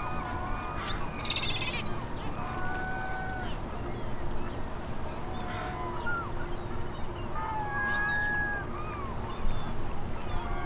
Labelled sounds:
Glaucous-winged Gull (Larus glaucescens)
- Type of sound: call